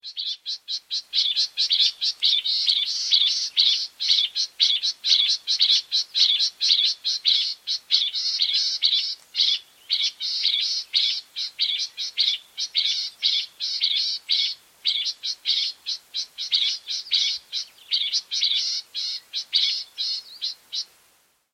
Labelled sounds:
Yellow-breasted Apalis (Apalis flavida)
- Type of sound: duet
- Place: Ndlambe Local Municipality (near Emabaleni), Western District, Eastern Cape, South Africa
- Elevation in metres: 170
- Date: 2022-05-02 08:42
- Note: Pair calling from scrubby valley bush near a riverine forest